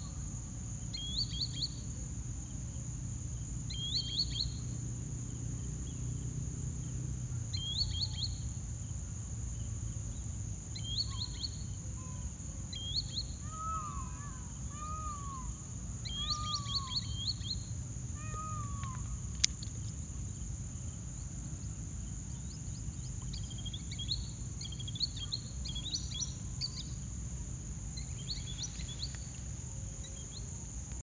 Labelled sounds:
Green Sandpiper (Tringa ochropus)